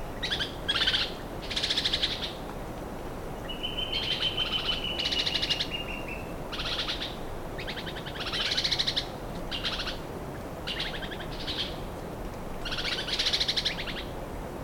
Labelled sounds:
Western Fire-eye (Pyriglena maura)